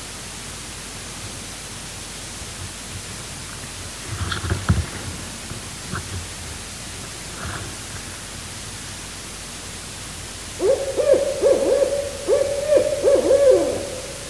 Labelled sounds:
Barred Owl (Strix varia)
- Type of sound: song